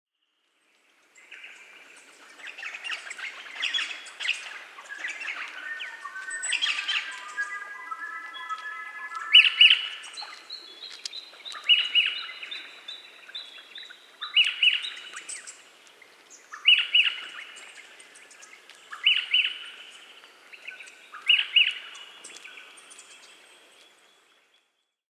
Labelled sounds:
Crimson Rosella (Platycercus elegans)
- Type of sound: call, song
- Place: Mummel Gulf National Park, New South Wales, Australia
- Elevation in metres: 1200
- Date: 2020-06-25 07:30
- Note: Chattering followed by song